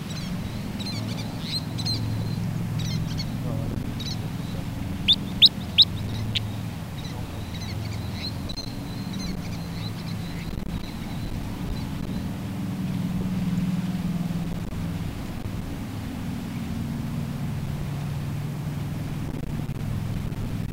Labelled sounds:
Wilson's Plover (Charadrius wilsonia)